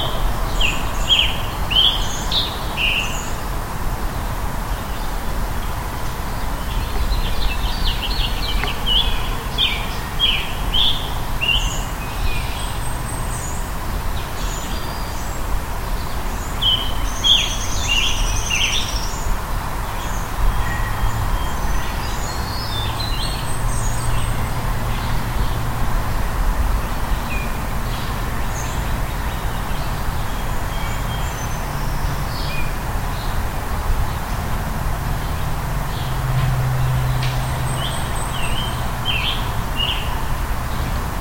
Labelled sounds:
Scarlet Tanager (Piranga olivacea)
- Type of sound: song